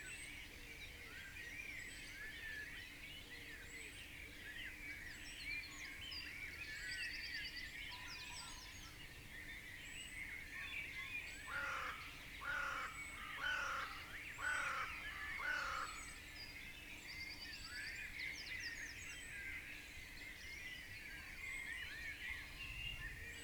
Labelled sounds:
Carrion Crow (Corvus corone)
- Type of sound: call